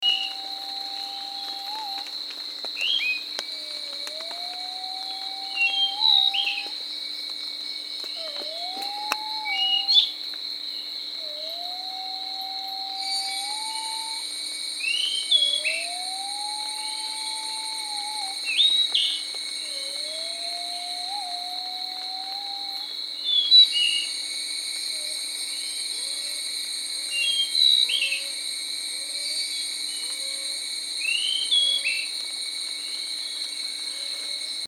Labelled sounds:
Taiwan Green Pigeon (Treron formosae)
- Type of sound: song
- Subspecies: permagnus
- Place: Yuwandake area, Amami Island, Japan
- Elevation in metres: 550
- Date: 2013-06-16 05:18
- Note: Singing from mid-canopy in deciduous forest. This taxon often split as Ryukyu Green Pigeon Treron riukiuensis